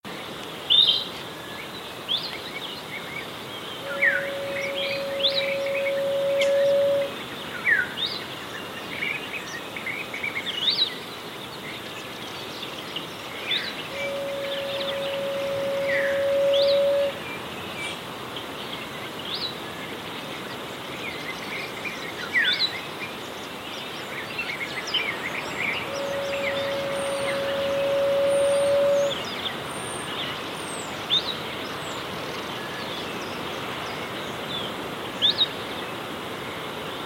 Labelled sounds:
Buff-spotted Flufftail (Sarothrura elegans)
- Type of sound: call
- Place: Komga (near Amatola Coastal), Amatole, Eastern Cape, South Africa
- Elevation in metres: 50
- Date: 2015-08-21 08:00
- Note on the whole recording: Bird heard calling from very dense coastal bush just after sunrise in early spring